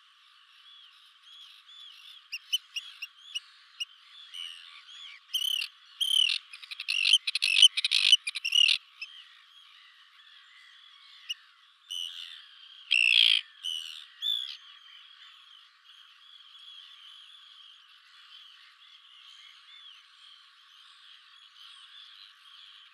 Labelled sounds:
Arctic Tern (Sterna paradisaea)
- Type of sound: call